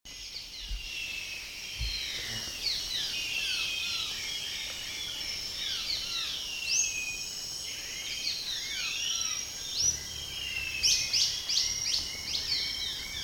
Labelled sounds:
White-flanked Antwren (Myrmotherula axillaris)
- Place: PNN Chiribiquete, cunaré- Amú, Colombia
- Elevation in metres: 350
- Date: 2001-01-02